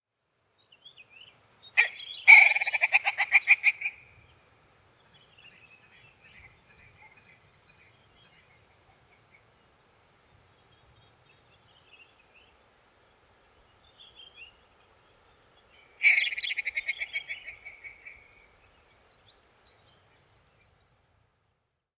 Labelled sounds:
Willow Ptarmigan (Lagopus lagopus)
- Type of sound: song
- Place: Pulsujärvi, Kiruna Municipality, Norrbottens län, Sweden
- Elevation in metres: 480
- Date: 2021-06-01 03:00